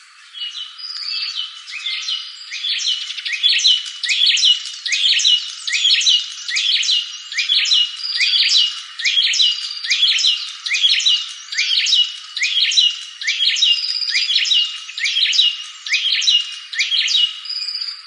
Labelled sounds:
Chubb's Cisticola (Cisticola chubbi)
- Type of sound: duet, song
- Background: Schoutedenella xenodactlya (frog)
- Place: Kamembe, Rwanda
- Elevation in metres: 1500
- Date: 2008-05-28 08:38